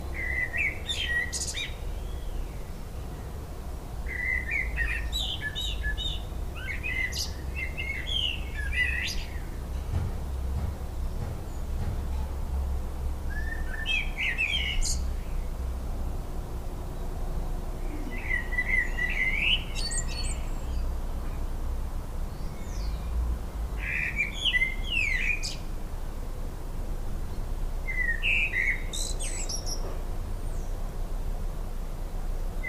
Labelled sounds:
Common Blackbird (Turdus merula)
- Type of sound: song
- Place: Roosendaal, Roosendaal, Noord-Brabant, Netherlands
- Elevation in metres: 10
- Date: 2021-03-25 18:20